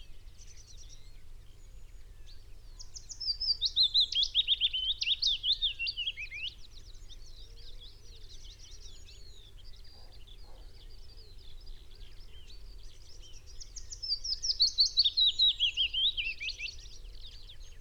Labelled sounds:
Willow Warbler (Phylloscopus trochilus)
- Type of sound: song